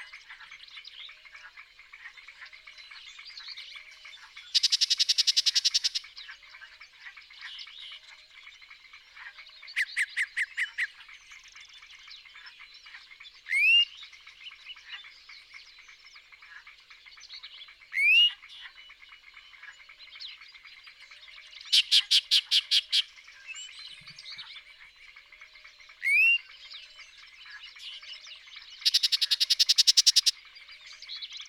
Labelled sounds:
Yellow-breasted Chat (Icteria virens)
- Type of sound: song